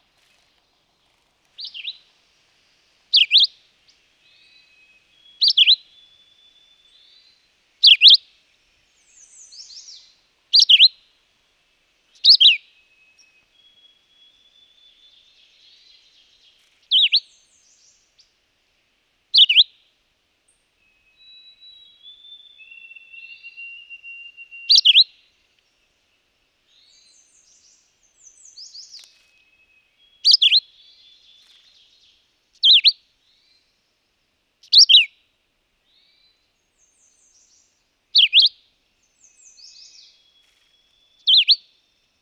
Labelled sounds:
Philadelphia Vireo (Vireo philadelphicus)
- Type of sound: song